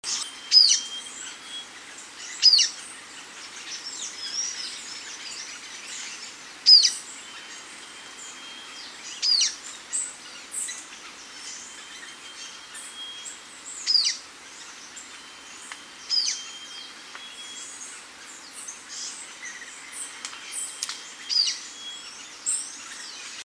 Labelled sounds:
Rufous-tailed Antbird (Drymophila genei)
- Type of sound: call
- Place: Serra dos Orgaos National Park. Teresopolis, Brazil
- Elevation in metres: 1400
- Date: 2002-09-12 10:52